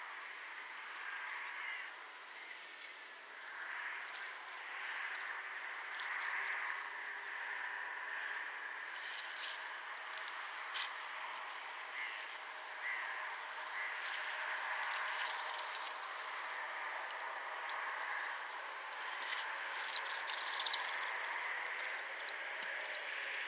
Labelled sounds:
Yellowhammer (Emberiza citrinella)
- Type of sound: call, flight call, various calls
- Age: juvenile
- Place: Parc de Saint-Cloud (near Saint-Cloud), Hauts-de-Seine, Île-de-France, France
- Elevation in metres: 130
- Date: 2019-08-16 07:00